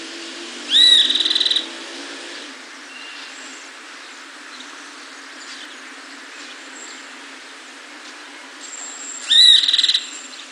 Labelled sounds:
Cliff Flycatcher (Hirundinea ferruginea)
- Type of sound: song
- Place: Salete, Santa Catarina, Brazil
- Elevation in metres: 420
- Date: 2010-11-03 13:15